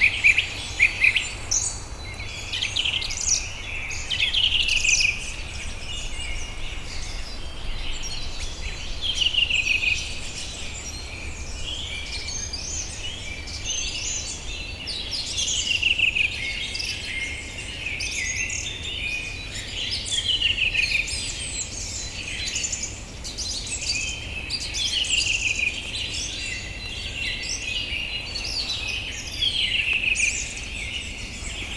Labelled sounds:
Redwing (Turdus iliacus)
- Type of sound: song